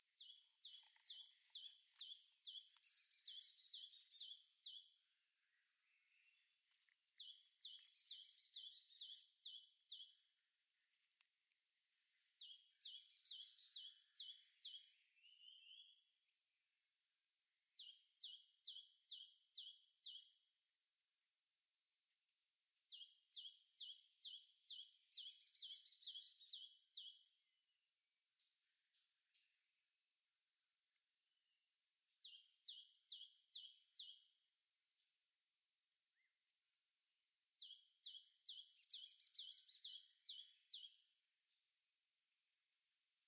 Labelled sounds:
Long-billed Forest Warbler (Artisornis moreaui)
- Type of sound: song
- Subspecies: sousae
- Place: Mount Chitagal, Mozambique
- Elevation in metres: 1800
- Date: 2016-11-08 16:00
- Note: Duetting pair calling from riverine forest